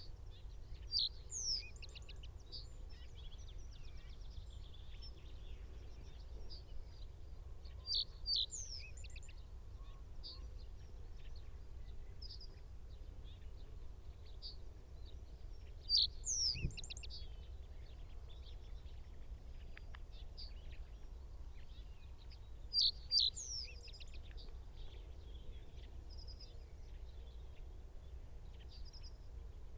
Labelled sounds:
Common Reed Bunting (Emberiza schoeniclus)
- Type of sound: song